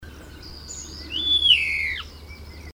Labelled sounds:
Tufted Antshrike (Mackenziaena severa)
- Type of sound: call
- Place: 6km north of Perequê, RJ, Brazil
- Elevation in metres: 10
- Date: 1999-07-28 14:00
- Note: In scrub beside humid forest - female seen - whistle followed without a break by 'churr' call - one or two birds vocalizing?